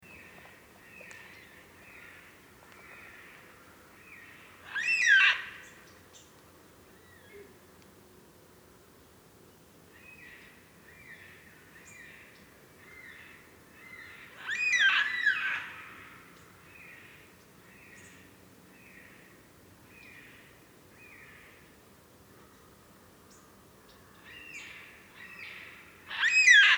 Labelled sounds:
Yellow-tailed Black Cockatoo (Zanda funerea)
- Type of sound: call
- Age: adult
- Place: Sheffield, Kentish Council, Tasmania, Australia
- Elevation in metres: 260
- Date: 2020-06-10 08:30